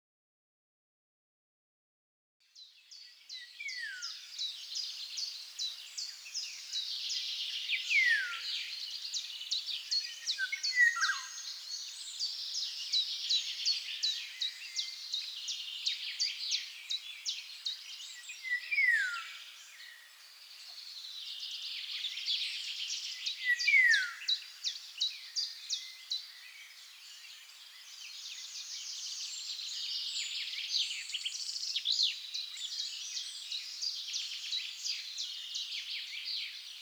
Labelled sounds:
Eurasian Golden Oriole (Oriolus oriolus)
- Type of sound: call, song
- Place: Ammeersee-S, W-Damm, near Fischen/Pähl, Weilheim-Schongau, Oberbayern, Bayern, Germany
- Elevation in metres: 550
- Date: 2010-06-13 06:26
- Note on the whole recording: call in 00:45